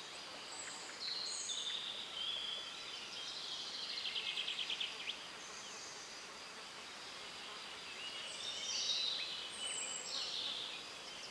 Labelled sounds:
Eurasian Blackcap (Sylvia atricapilla)
- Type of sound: song